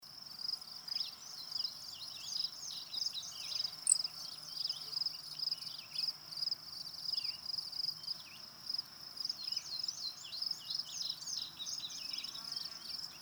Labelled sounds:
Grasshopper Sparrow (Ammodramus savannarum)
- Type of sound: call, song
- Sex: male
- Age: adult
- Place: Woodmont Orchard Hollis, Hillsborough County, New Hampshire, United States
- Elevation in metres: 120
- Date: 2020-06-09 10:30